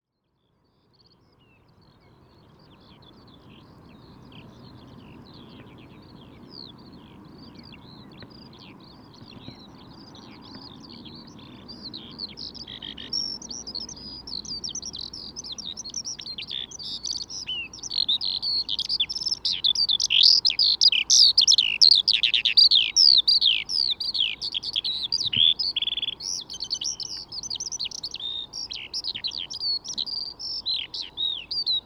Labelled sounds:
Eurasian Skylark (Alauda arvensis)
- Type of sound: song
- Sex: male
- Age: adult
- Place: Sandemar, Sweden
- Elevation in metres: 10
- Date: 2023-04-23 07:30
- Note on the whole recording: Song flight over damp meadows